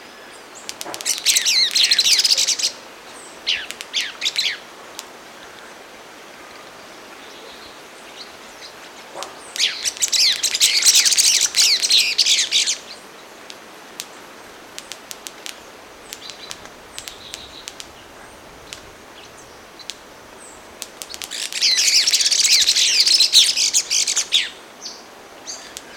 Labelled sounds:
Three-striped Flycatcher (Conopias trivirgatus)
- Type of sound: call, song
- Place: Bairro do Guaraú, Peruíbe, São Paulo State, Brazil
- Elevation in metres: 20
- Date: 2018-04-10 07:30